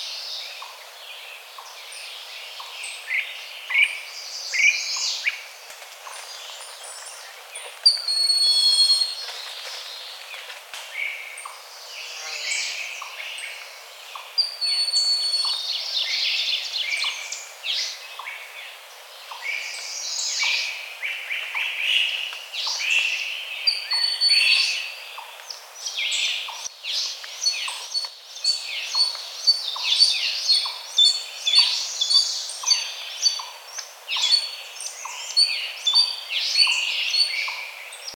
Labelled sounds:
Broad-winged Hawk (Buteo platypterus)
- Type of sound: call